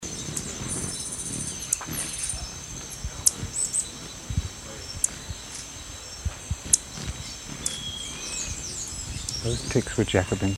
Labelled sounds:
White-necked Jacobin (Florisuga mellivora)
- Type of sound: call
- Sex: male
- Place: Esmeraldas: Canandé, Ecuador
- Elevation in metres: 350
- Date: 2007-03-24 08:30
- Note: Ticking call at a feeder. Clearing in humid forest